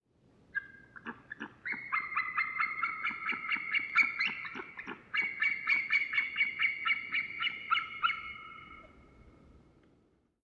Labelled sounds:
White-tailed Eagle (Haliaeetus albicilla)
- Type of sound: call
- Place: Sjulsmark, Västerbottens län, Sweden
- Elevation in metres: 90
- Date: 2019-01-03 08:00